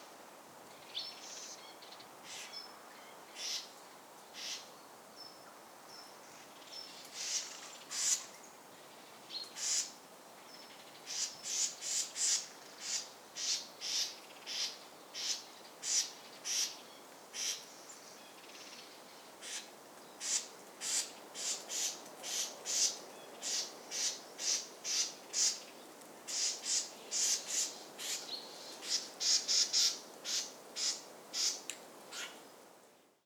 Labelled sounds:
Krüper's Nuthatch (Sitta krueperi)
- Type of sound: alarm call